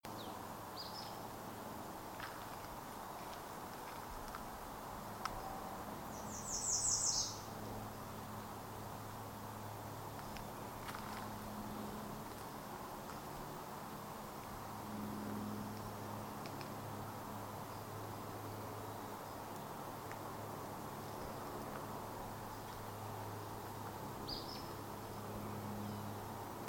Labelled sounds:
Acadian Flycatcher (Empidonax virescens)
- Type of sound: song
- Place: Double Trouble State Park, Ocean County, New Jersey, United States
- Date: 2019-06-01 19:30
- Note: May be same bird as XC478570, recorded across the short waterway from where that recording was taken